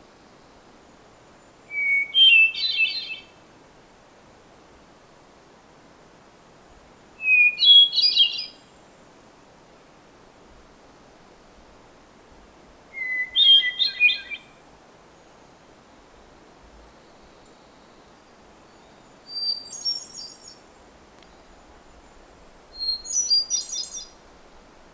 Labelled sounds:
Hermit Thrush (Catharus guttatus)
- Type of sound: song